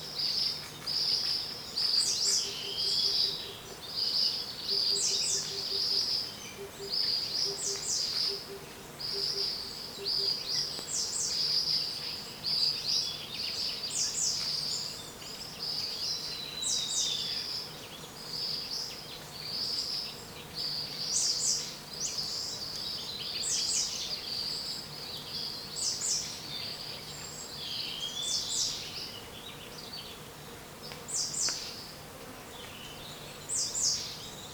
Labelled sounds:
Ashy Minivet (Pericrocotus divaricatus)
- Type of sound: flight call